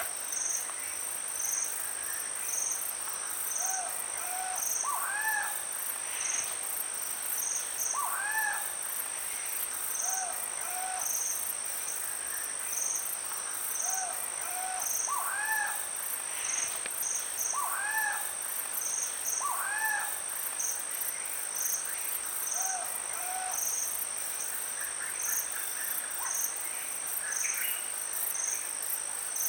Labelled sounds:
White-crested Hornbill (Horizocerus albocristatus)
- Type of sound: call
- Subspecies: macrourus
- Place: Atewa, Eastern, Ghana
- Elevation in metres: 190
- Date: 2018-04-08 07:00
- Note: Three individuals calling occasionally in the high forest canopy, about 30 meters away